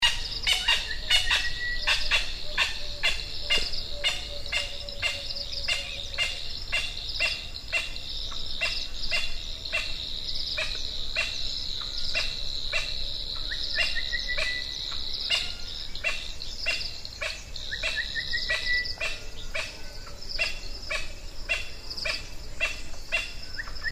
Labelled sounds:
Natal Spurfowl (Pternistis natalensis)
- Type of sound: call
- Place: South Luangwa National Park Home, Zambia
- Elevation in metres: 510
- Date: 2008-01-30 06:20